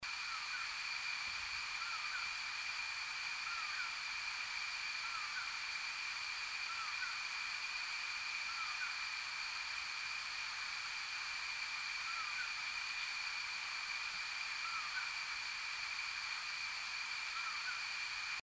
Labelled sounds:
Common Poorwill (Phalaenoptilus nuttallii)
- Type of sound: song
- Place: Pinery Canyon Rd dispersed camping, Cochise County, Arizona, United States
- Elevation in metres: 1700
- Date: 2016-08-16 19:30